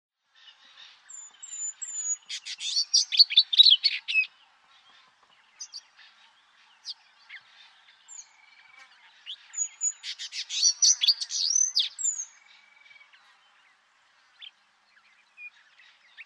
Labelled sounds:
Sabota Lark (Calendulauda sabota)
- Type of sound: song
- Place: Nylsvley Nature Reserve, Limpopo, South Africa
- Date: 2013-02-03 09:00